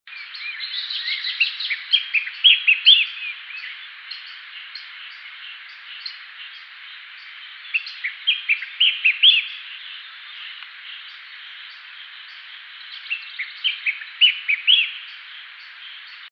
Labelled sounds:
Collared Finchbill (Spizixos semitorques)
- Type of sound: song
- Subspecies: semitorques
- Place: O Quy Ho Road, Sa Pa, Vietnam
- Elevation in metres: 1800
- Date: 2010-03-29